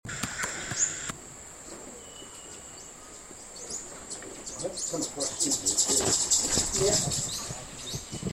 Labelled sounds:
Orange-breasted Fig Parrot (Cyclopsitta gulielmitertii)
- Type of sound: call, flight call, voices
- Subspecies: fuscifrons
- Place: Kwatu Lodge, Ketu River (Elevala River tributary), Western Province, Papua New Guinea
- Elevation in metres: 40
- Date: 2014-06-30 10:30